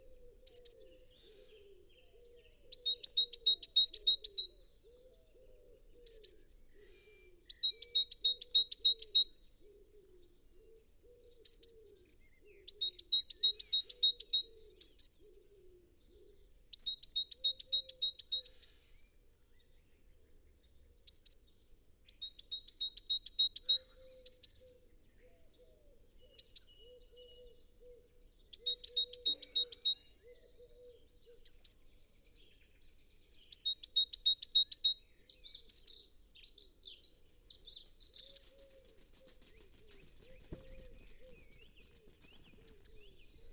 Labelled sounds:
Eurasian Blue Tit (Cyanistes caeruleus)
- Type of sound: song
- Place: Ryedale District (near Helperthorpe), North Yorkshire, England, United Kingdom
- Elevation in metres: 80
- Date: 2016-05-10 05:03